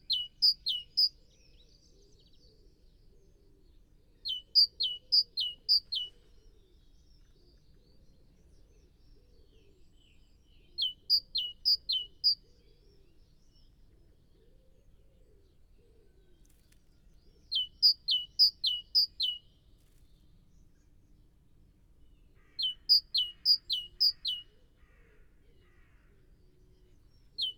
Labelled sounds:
Great Tit (Parus major)
- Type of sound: call